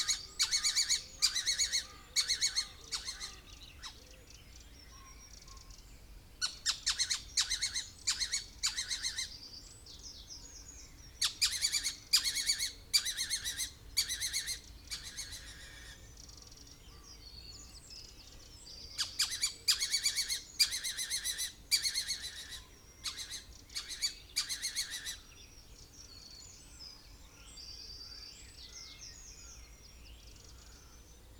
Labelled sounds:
Little Owl (Athene noctua)